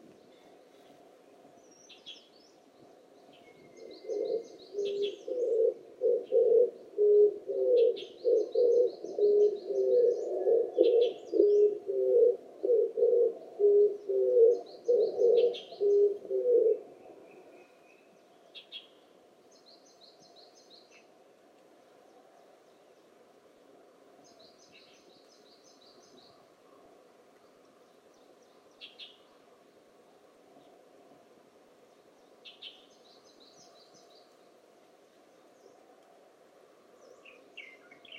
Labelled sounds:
Oriental Turtle Dove (Streptopelia orientalis)
- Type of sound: song